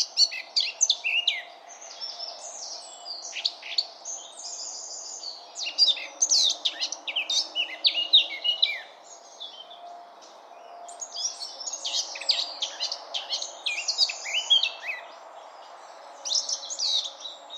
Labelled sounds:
Eurasian Blackcap (Sylvia atricapilla)
- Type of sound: song